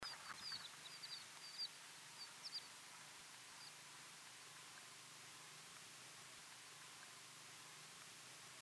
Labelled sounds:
Horned Lark (Eremophila alpestris)
- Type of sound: flight call
- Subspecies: atlas
- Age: adult
- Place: Oukaimeden, Al Haouz, Marrakesh-Safi, Morocco
- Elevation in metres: 2600
- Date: 2022-12-03 10:58
- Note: At least 60 birds feeding on short grass about 50m altitude below the snow line (very little snow on the mountains)